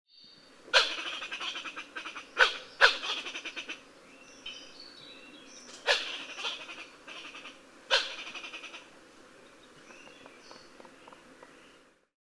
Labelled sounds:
Ross's Turaco (Tauraco rossae)
- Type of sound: call
- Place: Mutinondo Wilderness area, Northern Province, Zambia
- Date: 2016-09-14 07:00